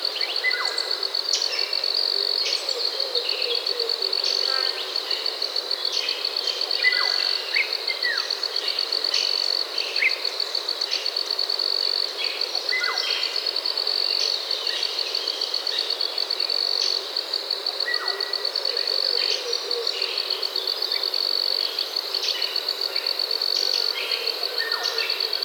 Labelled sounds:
Green-headed Oriole (Oriolus chlorocephalus)
- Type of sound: call, song
- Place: Vikongwa camp and general area, Ndundulu, Udzungwa Mts, Tanzania
- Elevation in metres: 1385
- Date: 2018-11-02 08:19